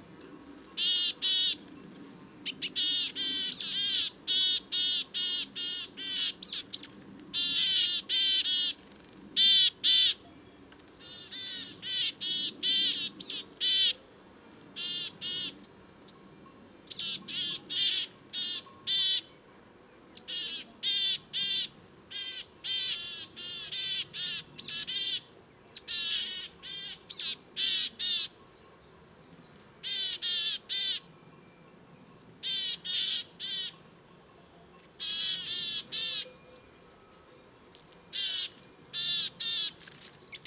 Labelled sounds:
Willow Tit (Poecile montanus)